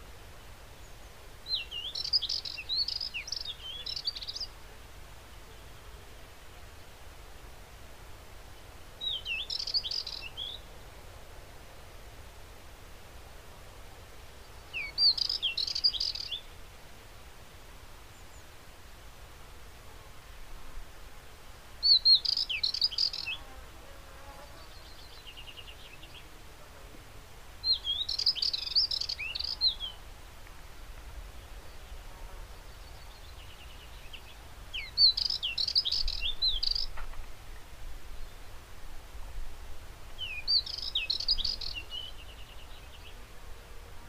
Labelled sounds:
Spectacled Warbler (Curruca conspicillata)
- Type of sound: song